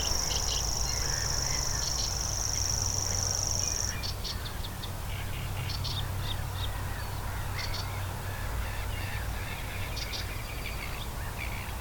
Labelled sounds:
Common Grasshopper Warbler (Locustella naevia)
- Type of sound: song